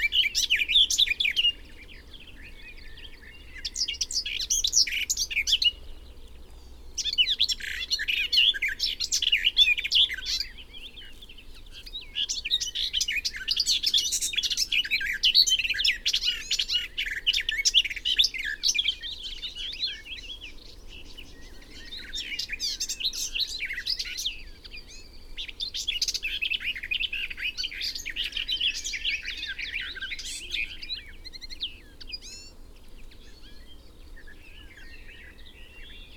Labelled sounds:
Garden Warbler (Sylvia borin)
- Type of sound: song